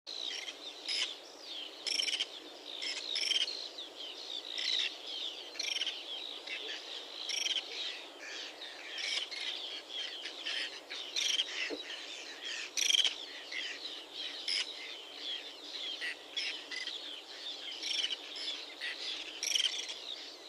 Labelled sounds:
Whiskered Tern (Chlidonias hybrida)
- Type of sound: alarm call, begging call, call
- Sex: female, male
- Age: juvenile
- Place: brazo del este, sevilla, andalucía, Spain
- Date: 2015-08-01
- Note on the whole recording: Colonia de fumareles alarmada por mi presencia. Este ecosistema consiste en una serie de arrozales, sus canales de irrigación y algunas zonas esteparias. Sobre todo en los canales hay una gran cantidad de vegetación asociada al agua y gran diversidad de aves palustres